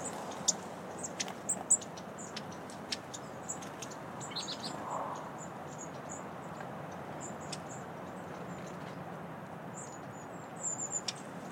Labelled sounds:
Long-tailed Tit (Aegithalos caudatus)
- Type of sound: call